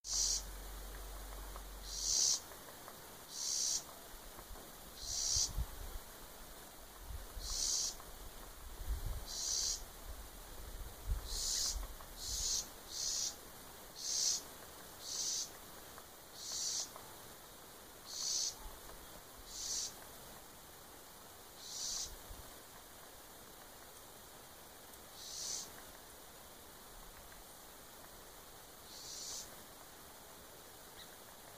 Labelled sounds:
Bewick's Wren (Thryomanes bewickii)
- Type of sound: call
- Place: Silver City, Grant County, New Mexico, United States
- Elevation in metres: 1400
- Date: 2016-02-15 16:00